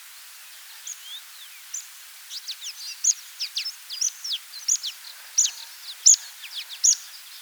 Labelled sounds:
Water Pipit (Anthus spinoletta)
- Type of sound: call, flight call
- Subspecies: coutellii
- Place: Mtskheta-Mtianeti, Georgia
- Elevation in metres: 2600
- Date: 2019-06-03 08:00